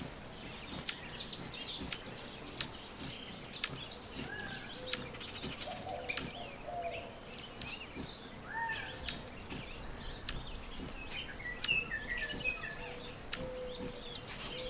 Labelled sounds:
Rivoli's Hummingbird (Eugenes fulgens)